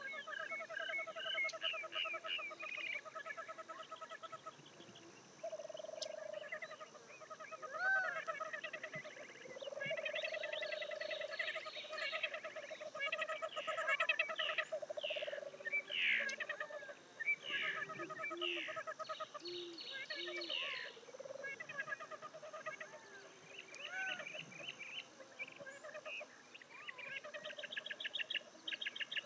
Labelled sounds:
Lesser Nighthawk (Chordeiles acutipennis)